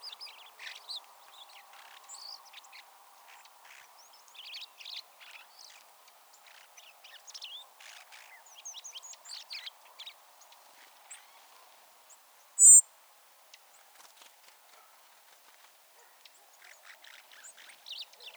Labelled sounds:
Lark Sparrow (Chondestes grammacus)
- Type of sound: song